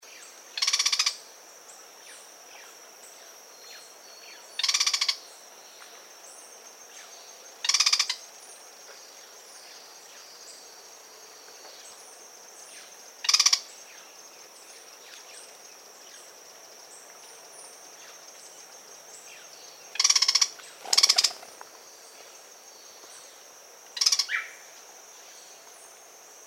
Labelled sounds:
Eye-ringed Tody-Tyrant (Hemitriccus orbitatus)
- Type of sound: song?
- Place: Reserva Ecológica de Guapiaçu, RJ, Brazil
- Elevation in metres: 90
- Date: 2005-04-11 07:30